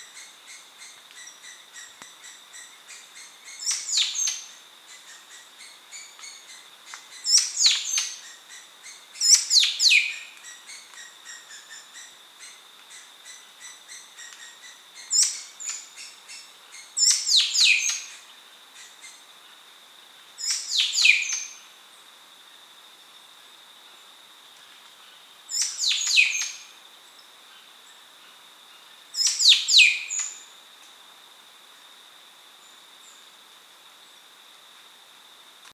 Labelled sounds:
Malia (Malia grata)
- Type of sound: call